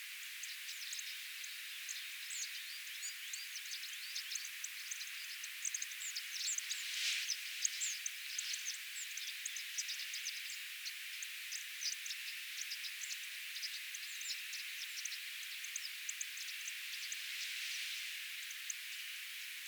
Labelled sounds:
Little Bunting (Emberiza pusilla)
- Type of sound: call
- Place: Baikal Ringing Station, Tankhoy, Irkutsk, Russian Federation
- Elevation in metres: 440
- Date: 2018-05-23 07:25